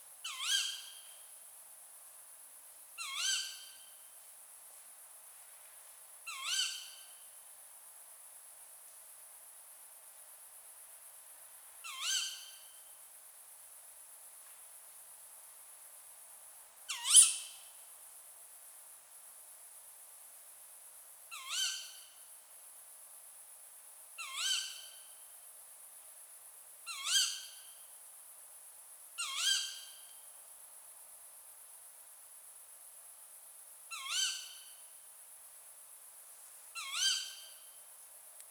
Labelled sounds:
Tawny Owl (Strix aluco)
- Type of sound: call